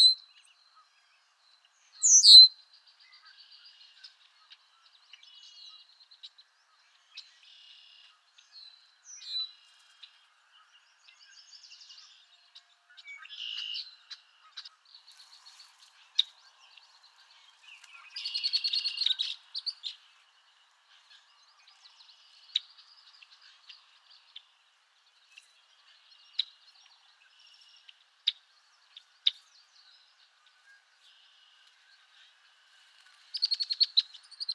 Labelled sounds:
Red-winged Blackbird (Agelaius phoeniceus)